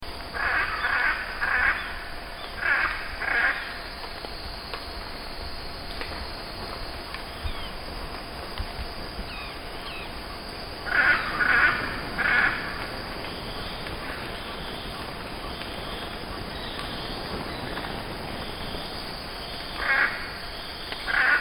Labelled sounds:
Hyacinth Macaw (Anodorhynchus hyacinthinus)
- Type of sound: call
- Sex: female, male
- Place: Pacajá, Pacajá, Pará, Brazil
- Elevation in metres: 100
- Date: 2015-01-27 08:30